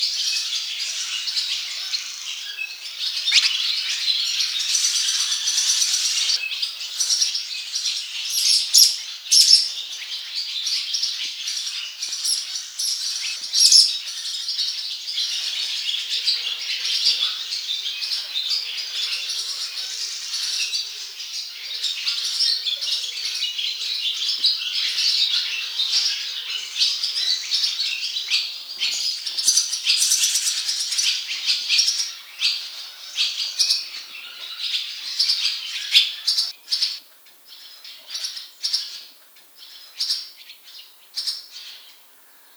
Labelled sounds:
Barn Swallow (Hirundo rustica)
- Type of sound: begging call, call, flight call, song
- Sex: female, male
- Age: adult, nestling
- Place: Hagenheim, near Hofstten, Landsberg/Lech, Oberbayern, Bayern, Germany
- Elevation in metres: 650
- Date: 2022-07-31 07:39
- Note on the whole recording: in this old cowshed, where no in a corner hens are kept, every year more than 20 Barn Swallow nests are ocupied. For this recording I held my mikrofone through the half open sheddoor. Adults call and sing inside, younger and older nestlings are begging